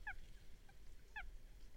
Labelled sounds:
Eurasian Coot (Fulica atra)
- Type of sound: call
- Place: Sylt, Schleswig-Holstein, Germany
- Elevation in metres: 0
- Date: 2016-10-23 12:30